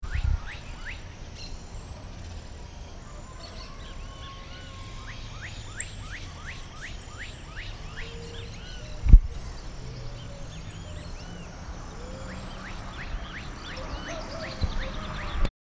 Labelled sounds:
Black-capped Donacobius (Donacobius atricapilla)
- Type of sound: call
- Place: Iporá, State of Goiás, Brazil
- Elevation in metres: 600
- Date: 2018-10-20 07:31